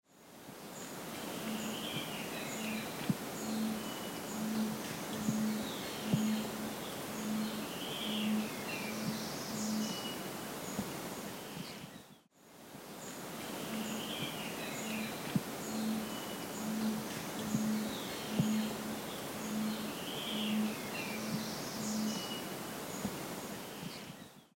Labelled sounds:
Red-ruffed Fruitcrow (Pyroderus scutatus)
- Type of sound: song
- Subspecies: masoni
- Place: Río Blanco (Parte Alta), Cordillera del Cóndor, Ecuador
- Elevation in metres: 2100
- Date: 2017-09-04 08:00
- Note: Paper - Check List